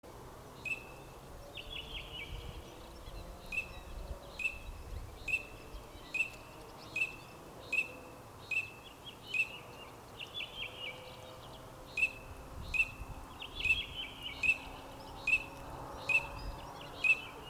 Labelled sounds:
Eurasian Teal (Anas crecca)
- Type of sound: call
- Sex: male
- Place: Noyabrsk, Gorod Noyabr'sk, Yamalo-Nenetskiy, Russian Federation
- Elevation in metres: 100
- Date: 2018-05-28 08:00